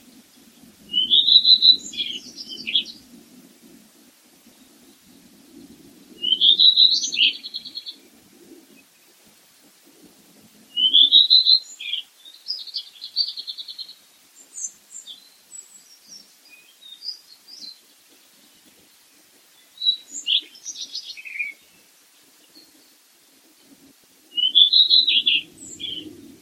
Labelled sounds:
Common Redstart (Phoenicurus phoenicurus)
- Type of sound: song